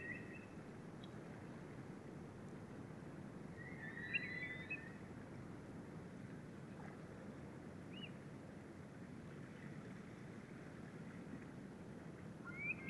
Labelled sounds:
Eurasian Curlew (Numenius arquata)
- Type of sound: nocturnal flight call